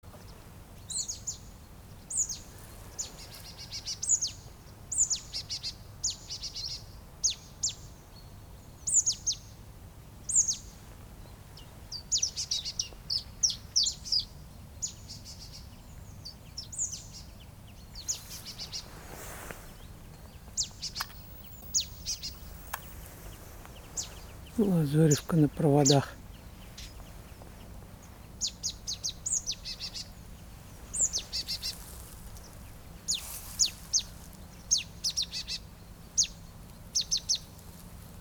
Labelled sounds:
Marsh Tit (Poecile palustris)
- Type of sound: call
- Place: Zvenigovsky District, Mari El Republic, Russian Federation
- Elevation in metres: 60
- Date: 2013-09-13 09:30